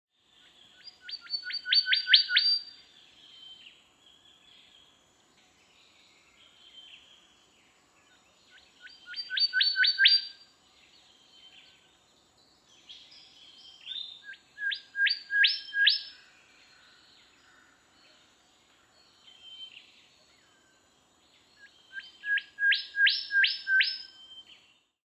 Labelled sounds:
Mangrove Whistler (Pachycephala cinerea)
- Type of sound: song
- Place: Kuala Selangor, Selangor, Malaysia
- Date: 2014-06-09 09:00